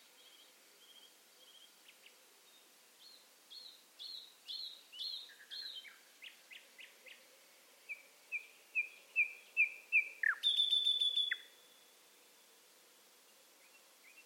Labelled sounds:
Common Nightingale (Luscinia megarhynchos)
- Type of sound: song